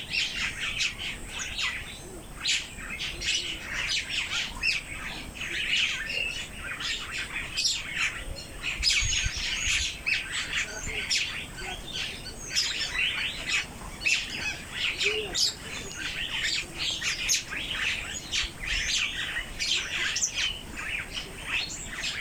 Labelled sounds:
Lesser Blue-eared Starling (Lamprotornis chloropterus)